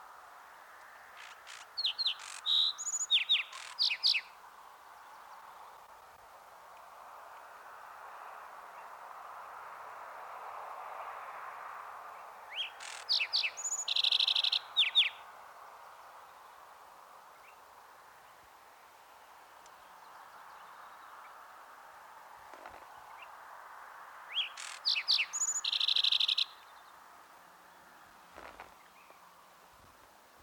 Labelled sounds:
Lark Sparrow (Chondestes grammacus)
- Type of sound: song